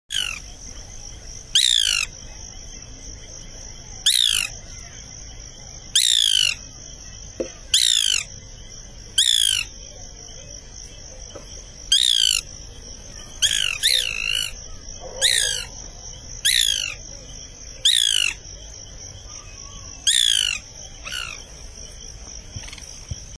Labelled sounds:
White Woodpecker (Melanerpes candidus)
- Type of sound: song
- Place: Nueva Hesperides International Airport (near Salto), Departamento de Salto, Uruguay
- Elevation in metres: 40
- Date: 2015-09-30 18:30